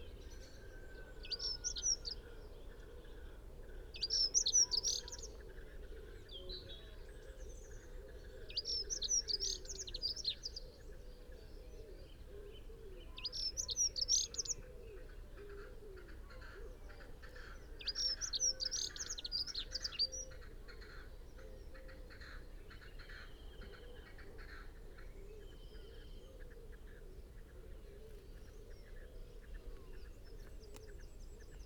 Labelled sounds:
Dunnock (Prunella modularis)
- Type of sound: song